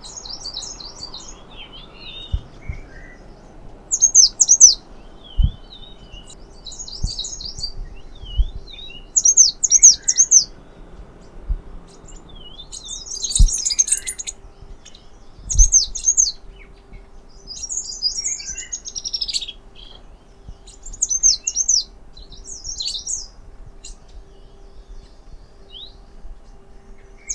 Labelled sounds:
Ashy-throated Warbler (Phylloscopus maculipennis)